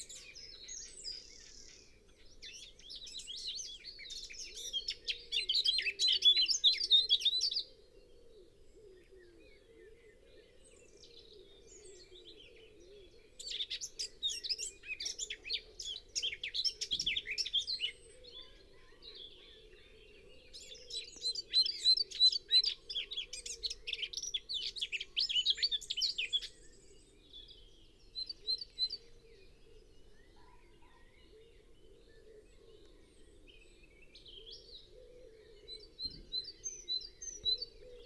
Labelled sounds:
Eurasian Blackcap (Sylvia atricapilla)
- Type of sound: song